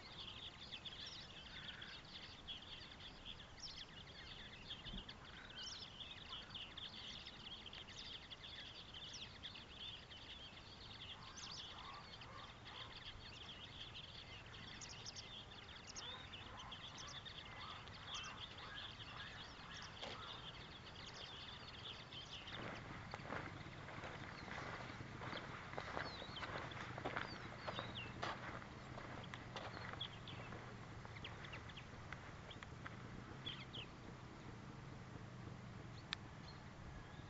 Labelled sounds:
Common Linnet (Linaria cannabina)